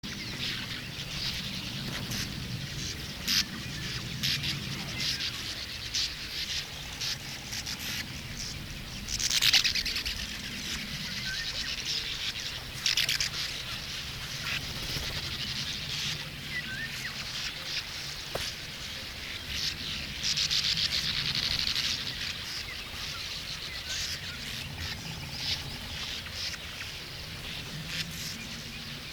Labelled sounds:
Sand Martin (Riparia riparia)
- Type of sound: flight call, song
- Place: Khvadukasy, Krasnochetayskiy rayon, Chuvashia, Russian Federation
- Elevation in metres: 60
- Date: 2017-05-27 04:00